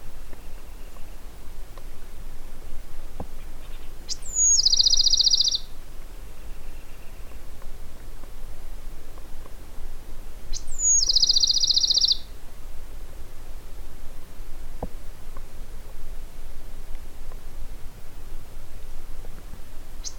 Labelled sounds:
Bewick's Wren (Thryomanes bewickii)
- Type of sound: song